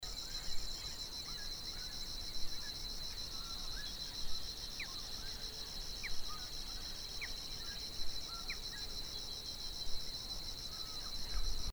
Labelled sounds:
Ash-throated Crake (Mustelirallus albicollis)
- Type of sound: call
- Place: Estancia Maria Concepcion (Ruta 72), Santo Tome, Virasoro, Corrientes, Argentina
- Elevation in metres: 60
- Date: 2011-07-19 19:00
- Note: 'Keu' calls